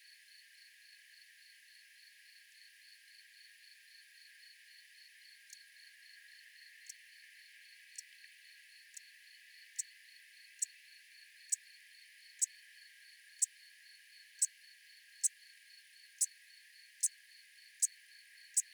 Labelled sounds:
Schmidt's Marbled Bush-cricket (Eupholidoptera schmidti)
- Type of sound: calling song
- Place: San Pietro in Casale, Città Metropolitana di Bologna, Emilia-Romagna, Italy
- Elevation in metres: 10
- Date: 2008-07-06 20:30